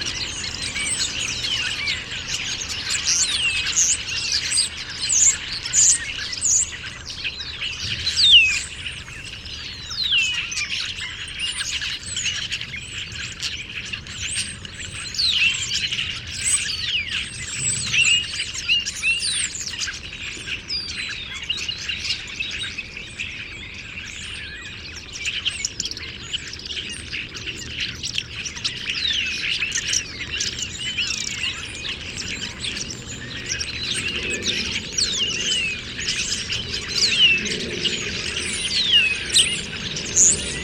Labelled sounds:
Common Starling (Sturnus vulgaris)
- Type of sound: song